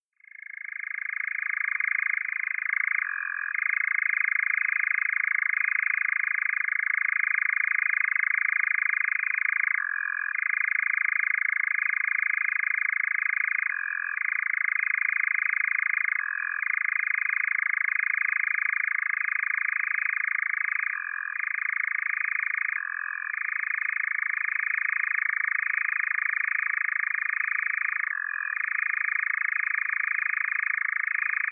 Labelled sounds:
European Nightjar (Caprimulgus europaeus)
- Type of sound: song
- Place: Saint-Bonnet-Tronçais, Allier, Auvergne, France
- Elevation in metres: 260
- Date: 2015-07-23 22:31